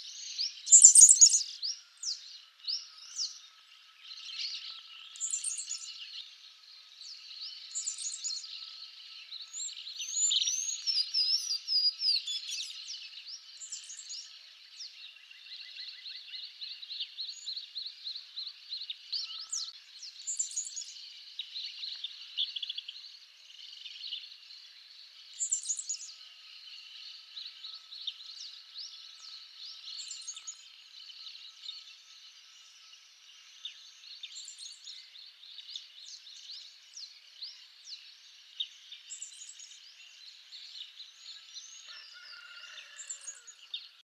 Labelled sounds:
Dull-colored Grassquit (Asemospiza obscura)
- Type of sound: song